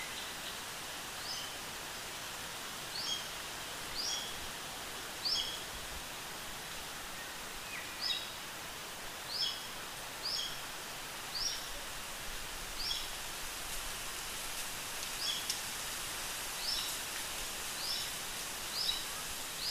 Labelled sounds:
Black-and-white Hawk-Eagle (Spizaetus melanoleucus)
- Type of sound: begging call
- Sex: female
- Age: adult
- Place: Itaiópolis, Santa Catarina, Brazil
- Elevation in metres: 800
- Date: 2020-11-01 17:47
- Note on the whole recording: vocalização da fêmea no ninho com a aproximação do macho em voo